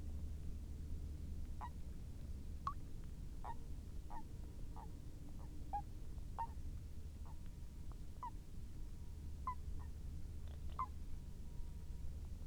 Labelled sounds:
Common Toad (Bufo bufo)
- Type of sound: advertisement call